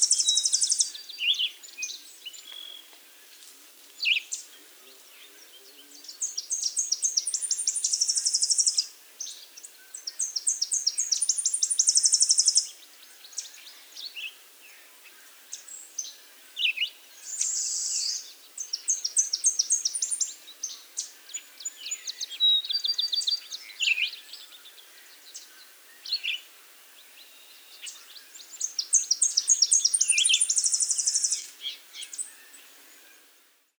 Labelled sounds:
Tennessee Warbler (Leiothlypis peregrina)
- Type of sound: song